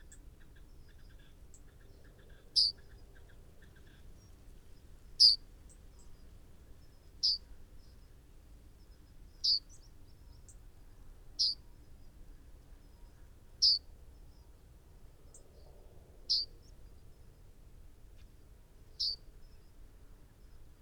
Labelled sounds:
Yellowhammer (Emberiza citrinella)
- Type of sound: call